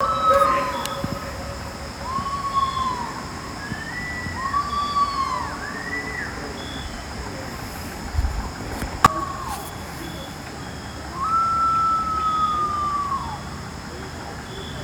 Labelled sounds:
Philippine Eagle-Owl (Bubo philippensis)
- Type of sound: call
- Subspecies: philippensis
- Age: adult
- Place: Banaue, Ifugao, Cordillera Administrative Region, Philippines
- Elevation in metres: 1500
- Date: 2023-03-27 18:16
- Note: At least two Philippine Eagle-owls calling each other. One owl clearly seen and photographed in flashlight. Observed owl flew in and sat on a sidebranch of a Benguet pine tree, c. 4 m. above the ground. Restless (perhaps also because of observers) but remained on the branch for at least 2 minutes (then we left the owl alone). Recording: iphone 11 recording with built-in microphone and Rode Rec app. File shortened and amplified using Audacity